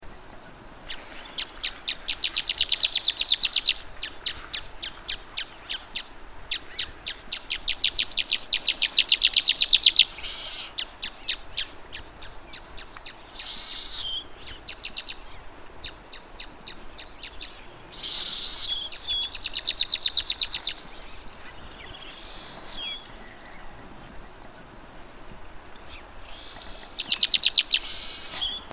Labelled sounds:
White-throated Earthcreeper (Upucerthia albigula)
- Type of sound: song
- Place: Putre, XV Region, Chile
- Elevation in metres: 3500
- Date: 2011-11-21 06:40
- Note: natural vocalization; song at dawn